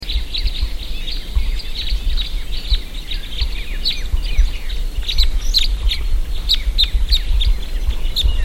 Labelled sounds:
Red Crossbill (Loxia curvirostra)
- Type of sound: flight call
- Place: Gmina Krynki (near Krynki), Sokółka County, Podlaskie Voivodeship, Poland
- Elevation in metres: 170
- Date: 2014-01-18 13:00